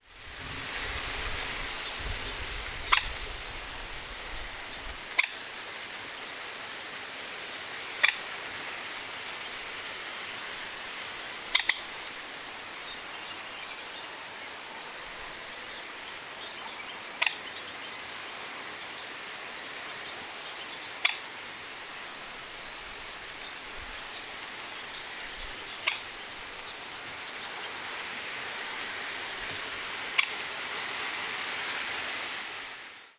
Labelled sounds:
Common Moorhen (Gallinula chloropus)
- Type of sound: call
- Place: Marjal dels Moros (Sagunt), Valencia, Comunidad Valenciana, Spain
- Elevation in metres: 0
- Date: 2020-06-18 11:18
- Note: Grabado desde la orilla de una laguna, con márgenes de carrizo y arbolado de ribera